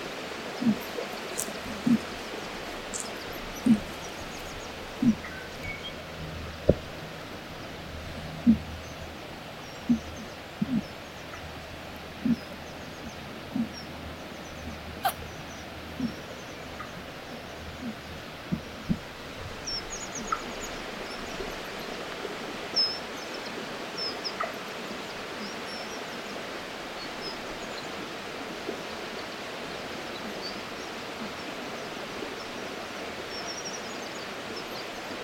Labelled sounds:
Weka (Gallirallus australis)
- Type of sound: call